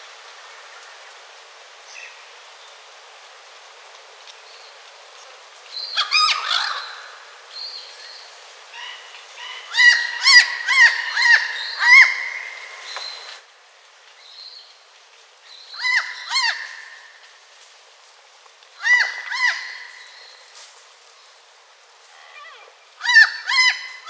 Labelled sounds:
Cuban Crow (Corvus nasicus)
- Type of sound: song